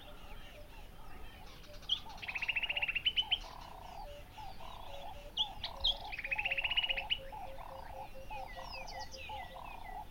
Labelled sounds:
Banded Parisoma (Curruca boehmi)
- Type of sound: song